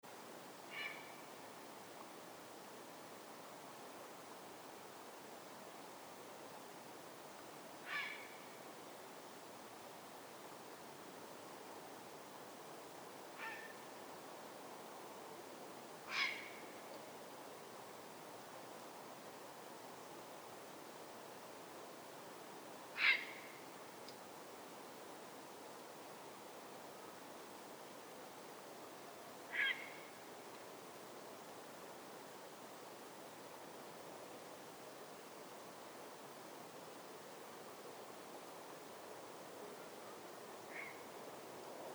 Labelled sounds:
Grey Heron (Ardea cinerea)
- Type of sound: call
- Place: Bobingen / Schwettinger -in Bayern, Germany
- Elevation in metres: 516
- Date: 2018-11-09